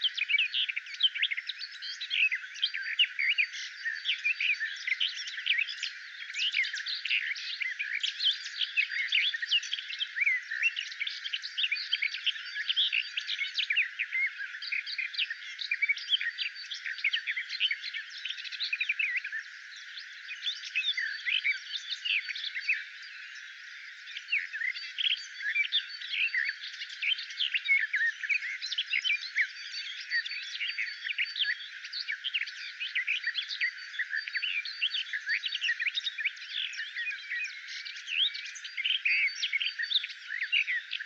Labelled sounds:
Garden Warbler (Sylvia borin)
- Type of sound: song